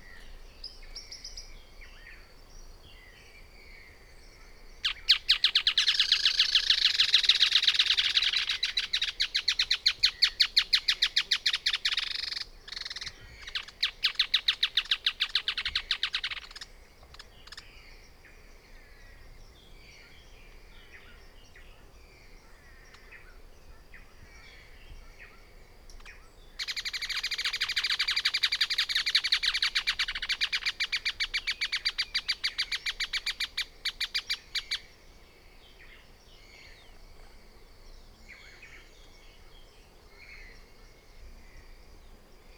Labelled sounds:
Striated Softtail (Thripophaga macroura)
- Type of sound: song
- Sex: female, male
- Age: adult
- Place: Poções, State of Bahia, Brazil
- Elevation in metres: 950
- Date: 2023-10-11 11:40